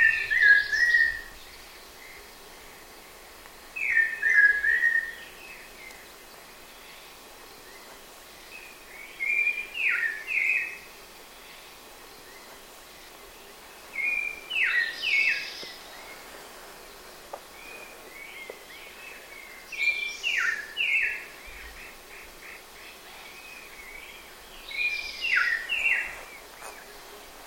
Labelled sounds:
Barred Laughingthrush (Ianthocincla lunulata)